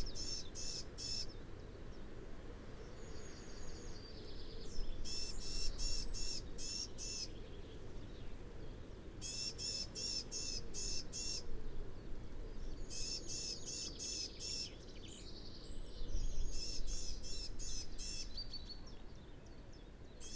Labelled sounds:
Eurasian Blue Tit (Cyanistes caeruleus)
- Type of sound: call